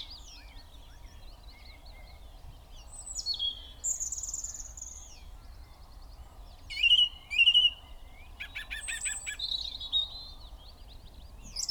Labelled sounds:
Song Thrush (Turdus philomelos)
- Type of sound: song